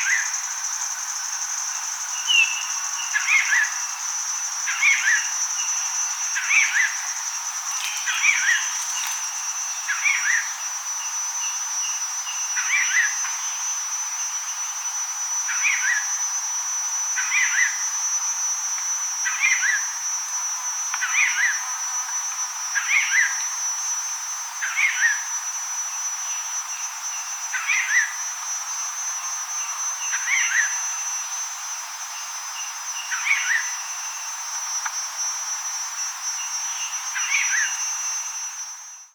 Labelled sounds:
Slender-billed Greenbul (Stelgidillas gracilirostris)
- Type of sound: call